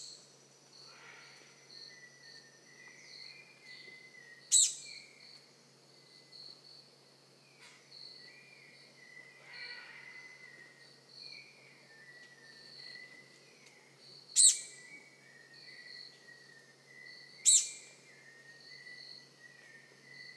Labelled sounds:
Chestnut-belted Gnateater (Conopophaga aurita)
- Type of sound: song